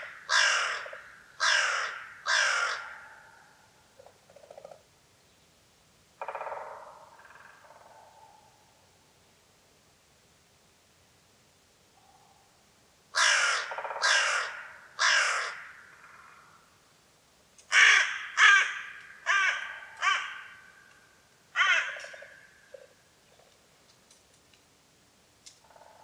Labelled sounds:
Hooded Crow (Corvus cornix)
- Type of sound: call